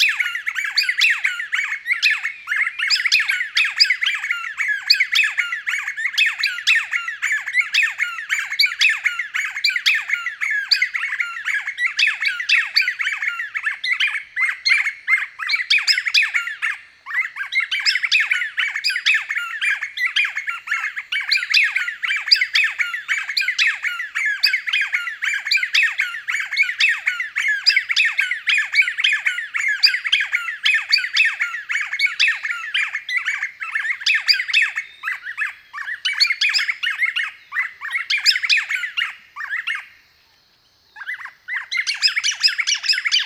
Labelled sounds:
White-fronted Nunbird (Monasa morphoeus)
- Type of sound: song